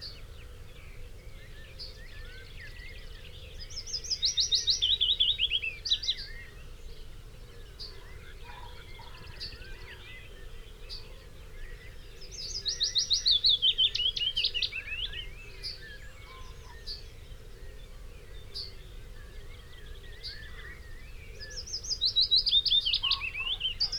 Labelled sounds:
Willow Warbler (Phylloscopus trochilus)
- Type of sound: song